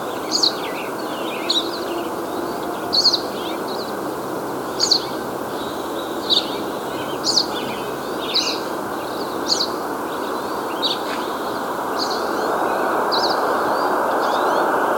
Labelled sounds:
Pine Siskin (Spinus pinus)
- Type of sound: call
- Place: Olympia, Thurston County, Washington, United States
- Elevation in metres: 60
- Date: 2019-04-04 10:45
- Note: 25' high in maple. Multiple PISI present. Normalized to -3 dB